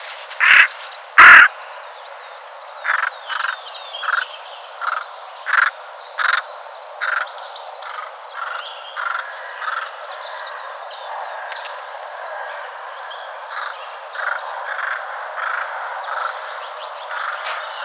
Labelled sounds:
Carrion Crow (Corvus corone)
- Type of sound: call
- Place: Tankhoy, Kabansky District, Zapovednik Reserve, Buryatiya Republits, Russia, Russian Federation
- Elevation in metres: 525
- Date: 2018-05-31 08:22